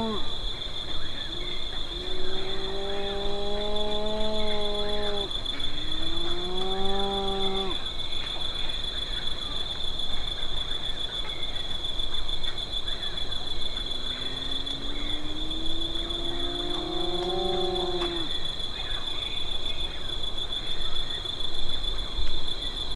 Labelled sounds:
Rufescent Tiger Heron (Tigrisoma lineatum)
- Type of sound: moan